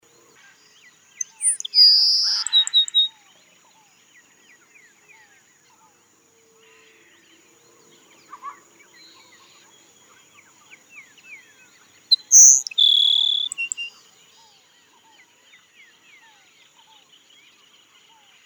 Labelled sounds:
Grassland Sparrow (Ammodramus humeralis)
- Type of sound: song
- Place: Passo do Lontra, Pantanal de Miranda, MS, Brazil
- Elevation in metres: 90
- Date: 2000-01-15 07:16